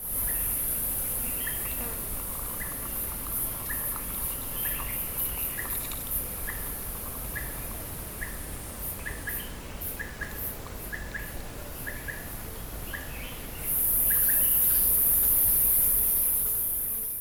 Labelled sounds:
Speckled Tinkerbird (Pogoniulus scolopaceus)
- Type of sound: song
- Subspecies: flavisquamatus
- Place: Mabira Forest Reserve (The Rain Forest Lodge), Buikwe district, Uganda
- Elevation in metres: 1300
- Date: 2013-12-01 13:00